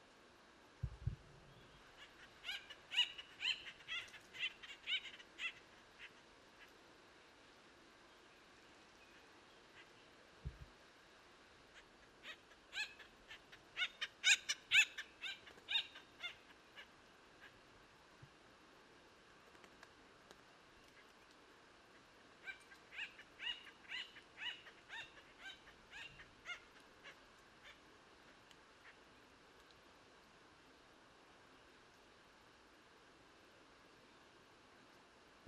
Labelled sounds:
Acorn Woodpecker (Melanerpes formicivorus)